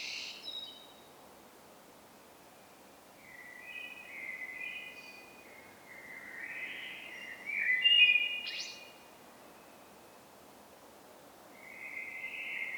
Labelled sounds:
Common Blackbird (Turdus merula)